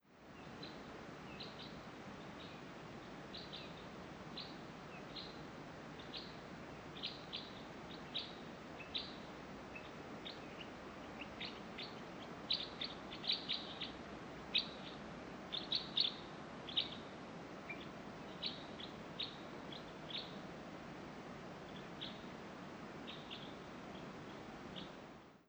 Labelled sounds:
Red Crossbill (Loxia curvirostra)
- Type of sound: flight call
- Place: Häggnäs, Vindeln Municipality, Västerbottens län, Sweden
- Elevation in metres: 130
- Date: 2021-10-08 12:00